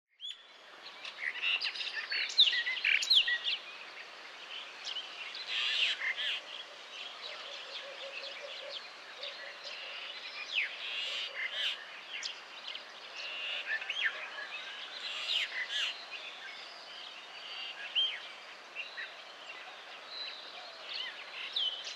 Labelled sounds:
Brahminy Starling (Sturnia pagodarum)
- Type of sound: song
- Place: Mysore-Ooty Rooad, The Nilgiris County, Tamil Nadu, India
- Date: 2017-04-19 6:15